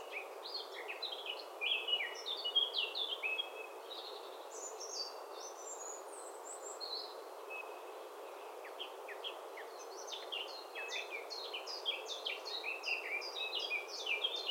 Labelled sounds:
Eurasian Blackcap (Sylvia atricapilla)
- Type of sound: song